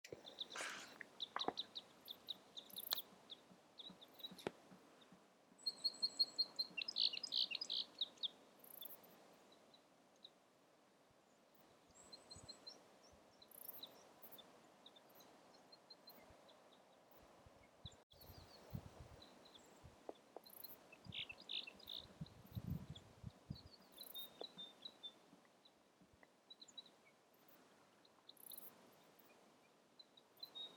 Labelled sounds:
Red Crossbill (Loxia curvirostra)
- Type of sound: call, song
- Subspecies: curvirostra
- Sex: male
- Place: Sabugueiro, Seia Municipality, Guarda, Portugal
- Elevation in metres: 1400
- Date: 2015-11-14 11:00
- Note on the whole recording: Male singing on Scots Pine (Pinus sylvestris)